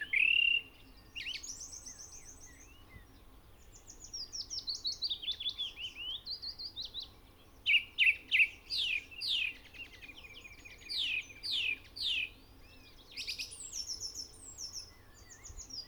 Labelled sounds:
Song Thrush (Turdus philomelos)
- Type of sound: song